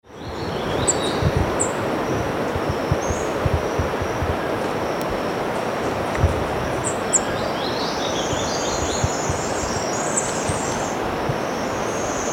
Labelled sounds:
Saffron-crowned Tanager (Tangara xanthocephala)
- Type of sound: call
- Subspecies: venusta
- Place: Carchi: Chilma, Ecuador
- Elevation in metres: 1795
- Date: 2002-03-07 11:25